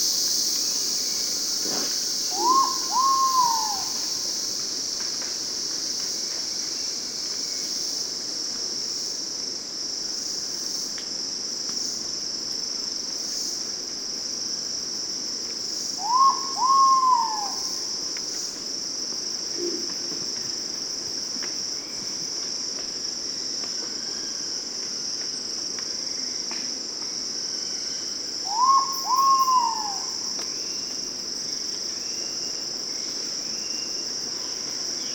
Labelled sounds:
Ivory-breasted Pitta (Pitta maxima)
- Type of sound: song